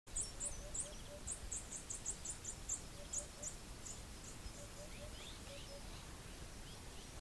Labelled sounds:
Eurasian Nuthatch (Sitta europaea)
- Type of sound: flight call
- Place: área recreativa del real de la jara, sevilla, andalucía, Spain
- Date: 2015-06-15